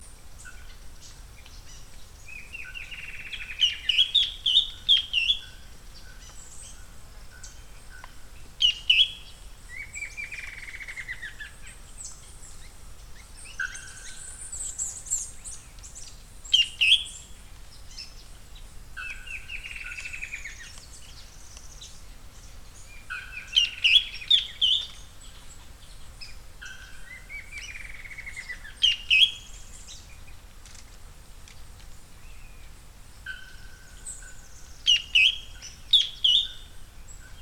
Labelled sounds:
Ferruginous Antbird (Drymophila ferruginea)